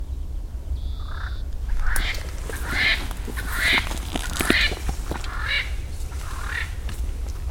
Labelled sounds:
Double-spurred Spurfowl (Pternistis bicalcaratus)
- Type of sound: call
- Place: Sidi Yahya Zaer, Morocco
- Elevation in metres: 280
- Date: 2016-03-09 07:30